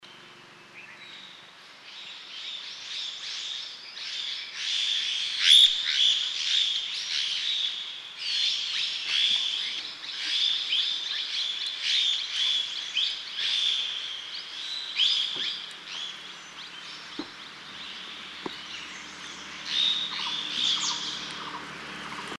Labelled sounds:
Slaty-headed Parakeet (Psittacula himalayana)
- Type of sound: Call
- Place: Mohan area, Corbett NP buffer zone, Uttarakhand, India
- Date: 2019-04-09 10:30